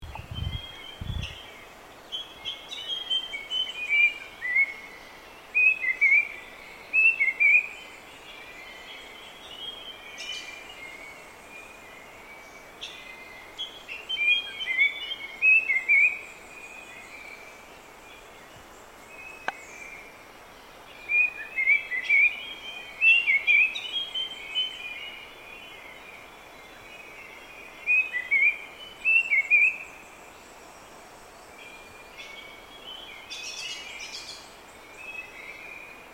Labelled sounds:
Rusty-breasted Cuckoo (Cacomantis sepulcralis)
- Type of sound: song
- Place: Negros; Patag, Philippines
- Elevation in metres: 860
- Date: 2010-05-13
- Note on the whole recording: Previously published on AVoCet as AV10766. Certainty: slightly less than 100%. ID determined by: not seen. GPS: estimate from Google Earth